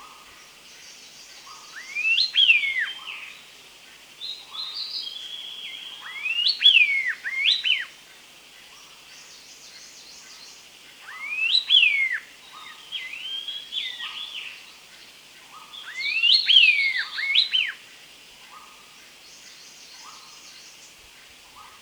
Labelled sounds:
Vietnamese Cutia (Cutia legalleni)
- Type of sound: song